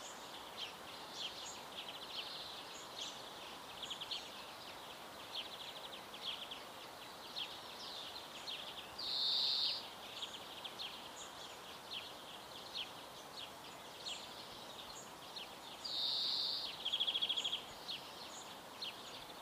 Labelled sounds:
European Greenfinch (Chloris chloris)